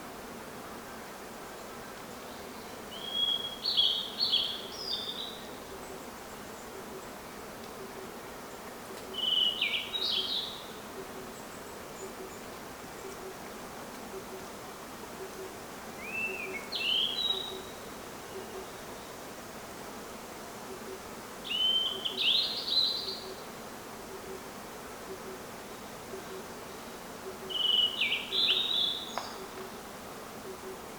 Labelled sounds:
Yellow-rumped Flycatcher (Ficedula zanthopygia)
- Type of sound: song